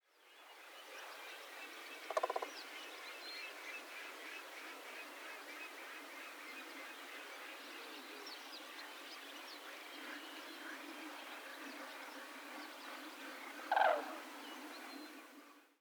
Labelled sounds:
Common Crane (Grus grus)
- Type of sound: flight call
- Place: Gmina Goniądz (near Wroceń), Powiat moniecki, Podlaskie, Poland
- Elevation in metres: 120
- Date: 2021-07-15 04:35
- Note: Biebrza river valley, small village, ME 66, Tascam DR-100 MK III. High pass filter 350 Hz 48 dB